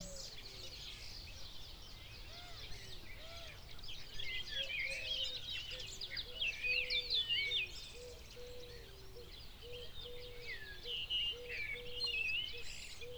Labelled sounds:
Eurasian Collared Dove (Streptopelia decaocto)
- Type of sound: song
- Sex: male
- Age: adult
- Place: Paul da Pedreira do Cabo Da Praia, Praia da Vitória, Azores, Portugal
- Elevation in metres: 0
- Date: 2023-06-20 10:15